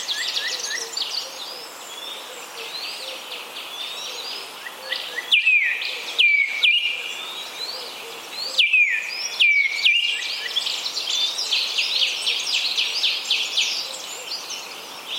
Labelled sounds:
African Emerald Cuckoo (Chrysococcyx cupreus)
- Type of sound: call